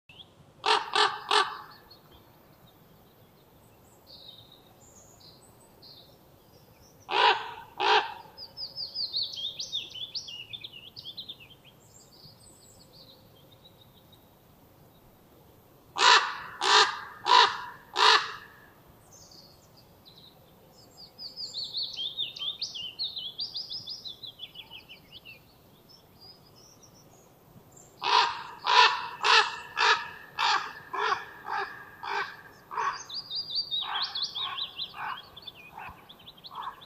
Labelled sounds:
Northern Raven (Corvus corax)
- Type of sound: call
- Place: Oder-Spree (near Spreenhagen), Brandenburg, Germany
- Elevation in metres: 40
- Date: 2018-06-17 05:45